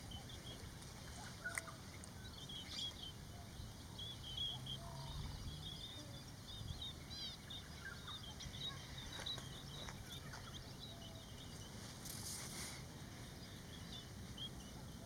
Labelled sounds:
Chestnut-breasted Mannikin (Lonchura castaneothorax)
- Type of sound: call
- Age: adult
- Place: Lee Point, City of Darwin, Northern Territory, Australia
- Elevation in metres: 30
- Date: 2023-07-05 17:30
- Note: A flock of birds calling from tall dry grass, some in flight